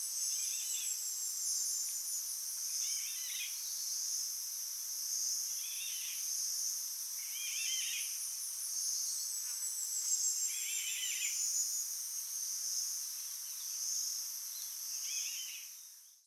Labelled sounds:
Slender-billed Oriole (Oriolus tenuirostris)
- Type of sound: call